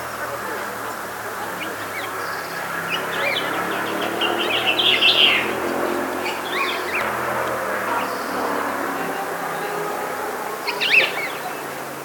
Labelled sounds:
Tenerife Blue Chaffinch (Fringilla teydea)